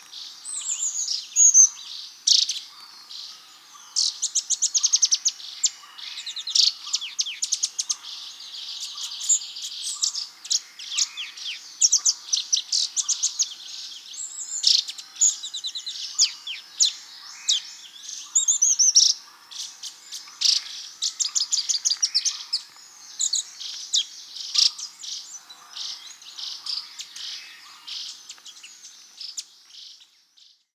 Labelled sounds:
Rufous-winged Fulvetta (Schoeniparus castaneceps)
- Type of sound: call